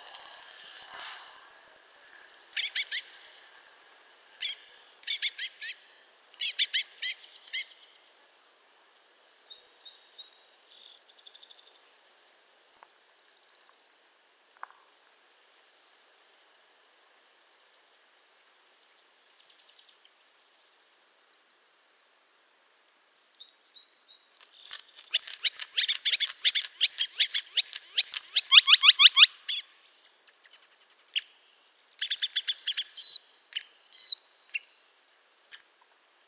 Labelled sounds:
Great-tailed Grackle (Quiscalus mexicanus)